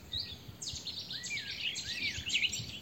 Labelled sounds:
Cetti's Warbler (Cettia cetti)
- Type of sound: song
- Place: Cuenca Alta del Manzanares (near Soto del Real), Madrid, Comunidad de Madrid, Spain
- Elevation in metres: 900
- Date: 2020-05-02 11:20